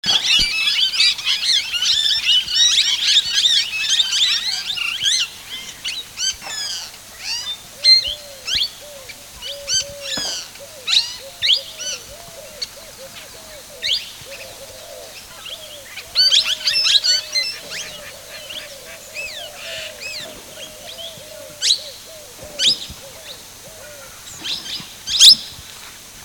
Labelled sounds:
Plum-headed Parakeet (Psittacula cyanocephala)
- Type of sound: call
- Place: Chitwan National Park, Nepal
- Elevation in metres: 200
- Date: 1987-01-11 10:30
- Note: Small flock up in trees, in open sal-forest behind Sauhara village